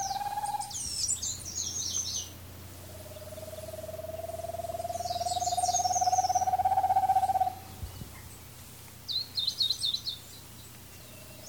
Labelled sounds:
Undulated Antpitta (Grallaria squamigera)
- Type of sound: song